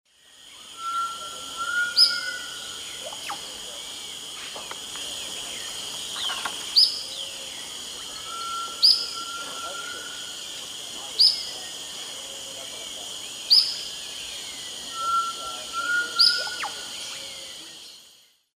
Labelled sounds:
Olive-faced Flatbill (Tolmomyias viridiceps)
- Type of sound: call
- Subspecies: viridiceps
- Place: Sucumbíos: Pañacocha, left (n) bank Río Napo, Ecuador
- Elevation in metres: 230